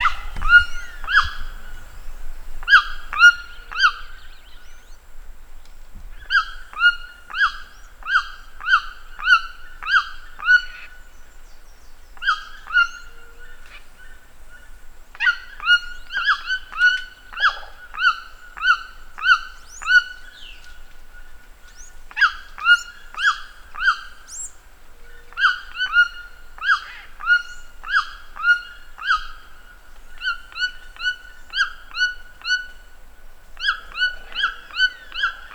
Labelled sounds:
White-throated Toucan (Ramphastos tucanus)
- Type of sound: song
- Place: Finca La Envidia, Vereda Puna Puna, Tame, Arauca, Colombia
- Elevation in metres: 305
- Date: 2015-03-31 16:00
- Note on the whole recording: ID accurancy: 100%. Habitat: Second growth forest border. Distance to mic: 10 m. Tascam DR-100MKII, Sennheiser ME66. Reference: 150331_2259